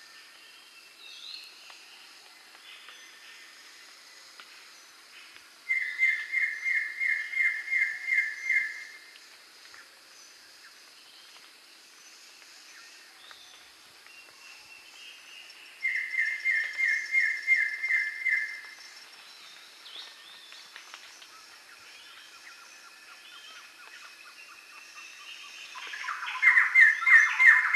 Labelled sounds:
Goeldi's Antbird (Percnostola goeldii)
- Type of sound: song